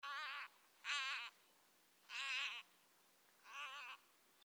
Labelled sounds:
Little Egret (Egretta garzetta)
- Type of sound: call, flight call
- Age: adult
- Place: Hengsha Island, Shanghai, Chongming, China
- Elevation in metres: 0
- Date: 2019-08-19 15:19